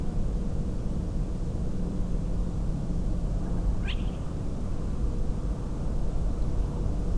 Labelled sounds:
Spotted Crake (Porzana porzana)
- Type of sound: nocturnal flight call
- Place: Moeskroen, Henegouwen, Waals Gewest, Belgium
- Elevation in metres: 40
- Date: 2022-04-20 02:30